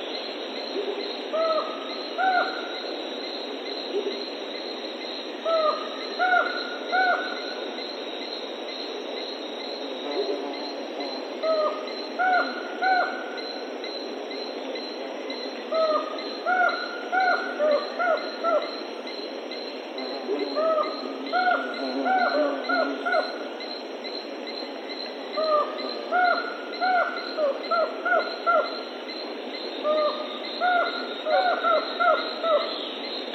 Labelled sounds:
Lined Forest Falcon (Micrastur gilvicollis)